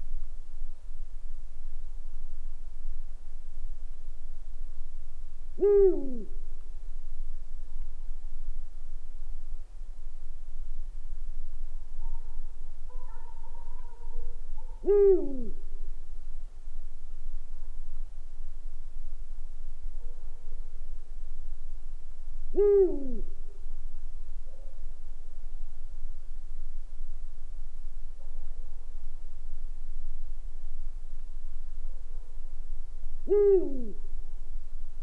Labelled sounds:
Eurasian Eagle-Owl (Bubo bubo)
- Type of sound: song